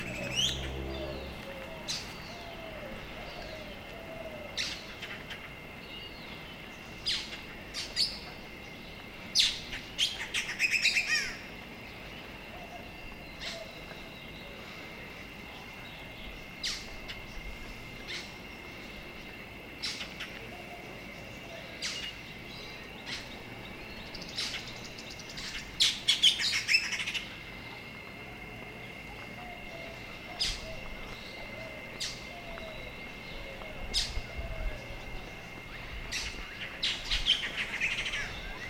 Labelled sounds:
Black-headed Saltator (Saltator atriceps)
- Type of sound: call
- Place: Reserva del Merendón, Sendero de la Coca Cola. San Pedro Sula, Cortés, Honduras
- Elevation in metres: 360
- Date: 2014-04-13 07:30